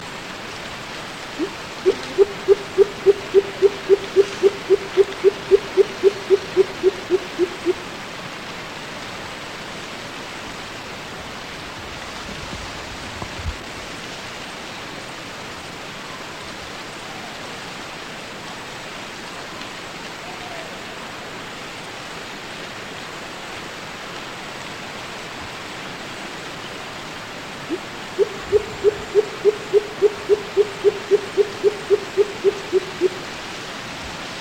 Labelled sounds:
Pheasant Coucal (Centropus phasianinus)
- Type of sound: song
- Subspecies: spilopterus
- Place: Kai Besar, close to the village of Elat, Indonesia